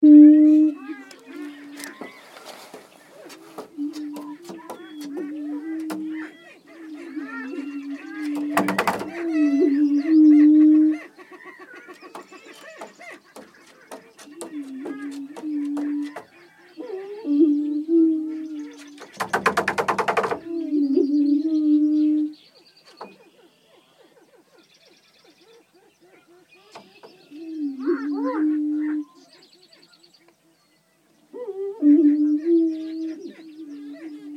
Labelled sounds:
Greater Prairie Chicken (Tympanuchus cupido)
- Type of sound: song
- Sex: male
- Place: Riverton Township (near Glyndon), Clay County, Minnesota, United States
- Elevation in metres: 300
- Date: 2021-05-16 08:00
- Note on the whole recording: You hear tapping of the feet on top of the blind. At some point some of the birds landed on the blind and started tapping so the sound was louder than on the ground, which could be barely heard by normal human ear